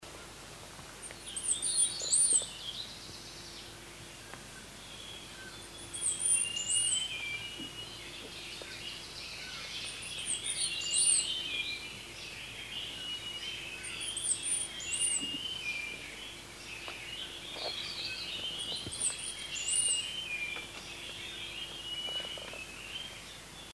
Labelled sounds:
Chestnut-capped Brushfinch (Arremon brunneinucha)
- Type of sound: song
- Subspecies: frontalis
- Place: Pichincha: Tandayapa ridge 3 km SSW Tandayapa, Ecuador
- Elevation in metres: 2250
- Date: 2004-06-28 06:16